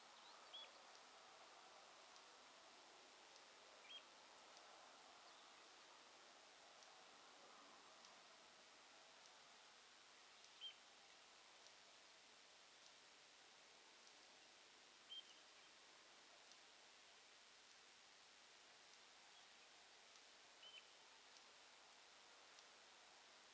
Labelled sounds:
Eurasian Oystercatcher (Haematopus ostralegus)
- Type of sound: nocturnal flight call
- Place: Hov, Uppsala, Uppsala län, Sweden
- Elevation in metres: 30
- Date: 2017-05-18 03:12